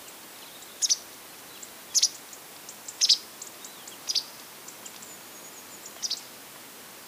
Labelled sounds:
White Wagtail (Motacilla alba)
- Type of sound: flight call
- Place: Budens, Vila do Bispo, Faro, Portugal
- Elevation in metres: 130
- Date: 2020-10-29 08:30